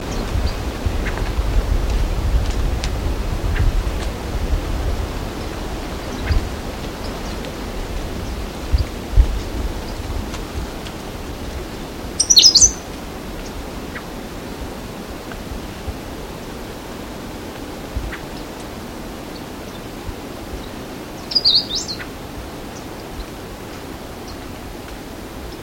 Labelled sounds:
Island Thrush (Turdus poliocephalus)
- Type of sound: call
- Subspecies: schlegelii
- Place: Timor Barat, Gunung Mutis, Indonesia
- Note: Previously published on AVoCet as AV5701. Certainty: 100%. ID determined by: not specifically indicated; recordist normally sees birds recorded and indicates if any question. GPS: GoogleEarth. Recorded April 21-22, 1999